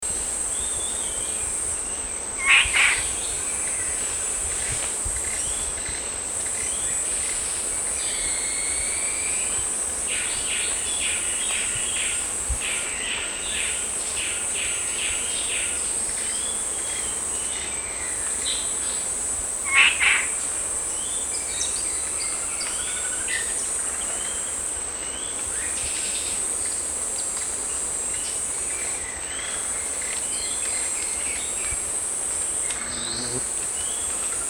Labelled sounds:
Sulphur-bellied Tyrant-Manakin (Neopelma sulphureiventer)
- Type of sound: call
- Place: Ramal do Noca, Rio Branco, Acre, Brazil
- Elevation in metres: 200
- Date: 2018-08-08 17:00